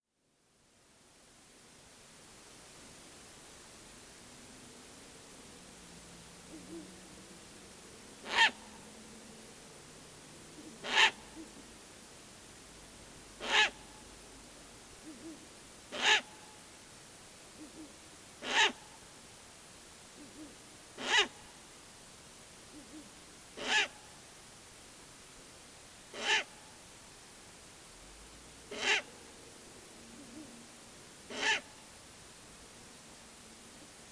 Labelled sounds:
Ural Owl (Strix uralensis)
- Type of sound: call, duet
- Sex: female, male
- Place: Särkijärvi, Pöytyä, Southwest Finland, Finland
- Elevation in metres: 70
- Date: 2020-04-14 23:00
- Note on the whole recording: Recorded using Audiomoth, at a nest in a "chimney" snag. First the male compound hooting is heard, and the female immediately respond to its mate calling. The male is accepted at the nest, and at the minutes 00:50-01:00 the male produce a noise arriving at the nest and probably the female takes the prey. The male fly away thereafter, while the female continues calling for 4 minutes after the minute 1:25. Finally, the boreal forest returns to be silent again